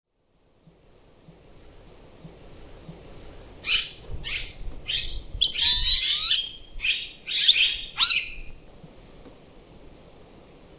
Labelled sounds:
Red-rumped Swallow (Cecropis daurica)
- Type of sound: call, flight call, song
- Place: Amendolara, Provincia di Cosenza, Calabria, Italy
- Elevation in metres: 260
- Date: 2017-07-29 11:23